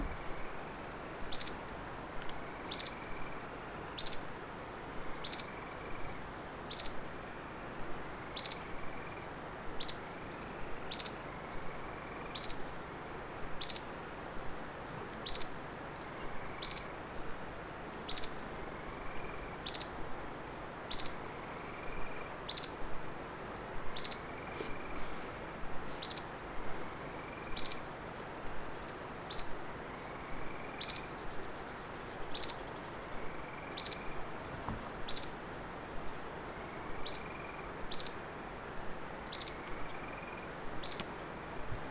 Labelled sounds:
White-throated Tyrannulet (Mecocerculus leucophrys)
- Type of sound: song
- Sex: male
- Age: adult
- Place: Reserva Guaquira, Vereda Pueblo Nuevo, Ubaque, Cundinamarca, Colombia
- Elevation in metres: 2800
- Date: 2020-01-06 06:00
- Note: Same male as XC551192 but one minute later